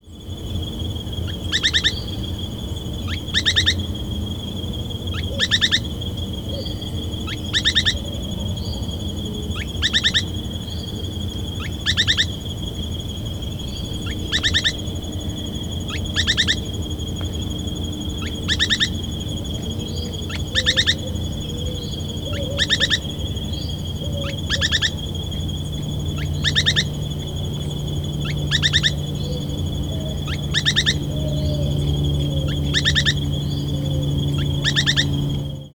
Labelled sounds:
Spix's Spinetail (Synallaxis spixi)
- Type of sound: song
- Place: Floresta Estadual Edmundo Navarro de Andrade (FEENA), Rio Claro, São Paulo, Brazil
- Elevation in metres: 650
- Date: 2019-07-02 07:18